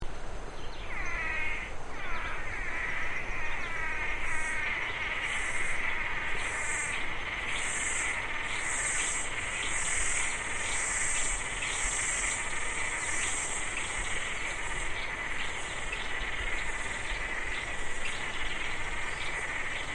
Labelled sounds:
Blue Manakin (Chiroxiphia caudata)
- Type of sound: song
- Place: Reserva Ecológica de Guapi Açu (REGUA), RJ, Brazil
- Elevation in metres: 300
- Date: 2011-11-25 12:00
- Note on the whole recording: Extended cut of natural sounds at a presumed lek site. The conversation ends in a loud percussive flourish. The score refers to that flourish. The cycle repeats twice, and each cycle lasts about 1m 20s. Recorded from the Green Trail that heads into the higher hills of the reserve